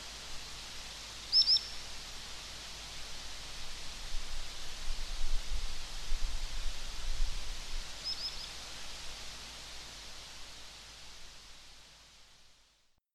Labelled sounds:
Common Sandpiper (Actitis hypoleucos)
- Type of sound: nocturnal flight call